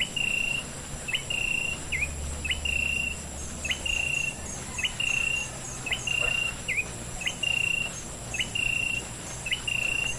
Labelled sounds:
Grey-backed Tailorbird (Orthotomus derbianus)
- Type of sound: song